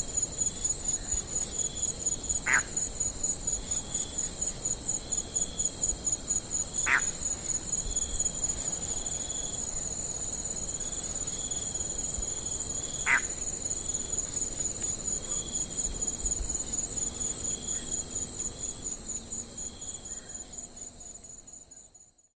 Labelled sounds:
Little Egret (Egretta garzetta)
- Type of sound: call